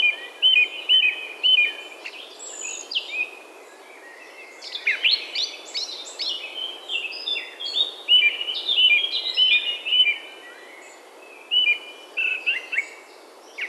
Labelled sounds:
Song Thrush (Turdus philomelos)
- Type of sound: song